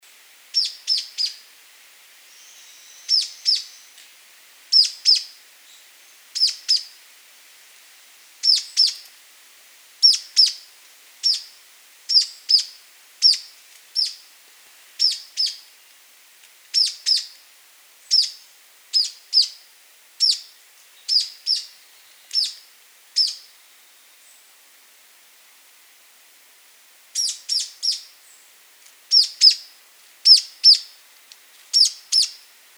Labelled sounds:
Rufous-tailed Antbird (Drymophila genei)
- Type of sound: call
- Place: Itatiaia NP, RJ, Brazil
- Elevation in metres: 1900
- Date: 2004-05-27 07:30